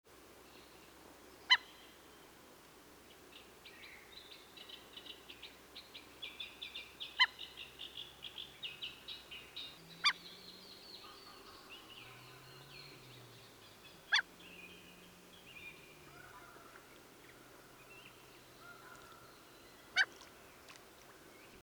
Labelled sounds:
Common Gull (Larus canus)
- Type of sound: call
- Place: Ryholm, Västergötland, Sweden
- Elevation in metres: 90
- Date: 2012-06-13 22:49